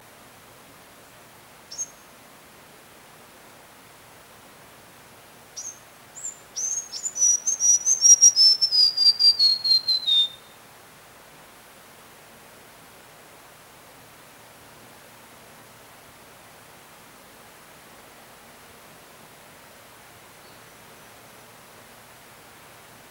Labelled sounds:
White-rimmed Warbler (Myiothlypis leucoblephara)
- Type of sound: song
- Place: Serra da Canastra, Minas Gerais, Brazil
- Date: 2004-08-02 08:30
- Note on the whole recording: ID certainty 100%. (Archiv. tape 329 side A track 31 seq. A)